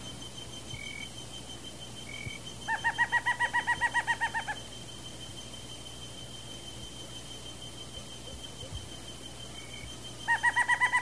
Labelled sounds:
Koepcke's Screech Owl (Megascops koepckeae)
- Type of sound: song